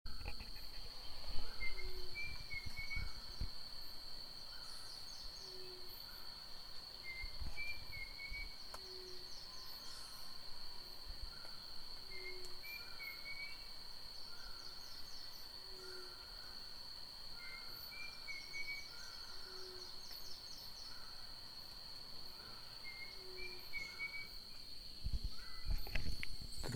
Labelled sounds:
Pavonine Cuckoo (Dromococcyx pavoninus)
- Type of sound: call
- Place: San Vicente de Chucurí, Santander, Colombia
- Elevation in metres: 1600
- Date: 2015-01-23 07:30